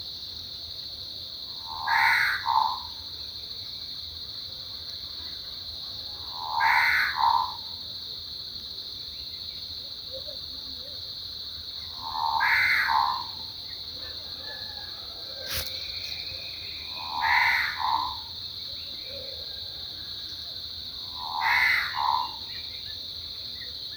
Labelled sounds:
East Coast Boubou (Laniarius sublacteus)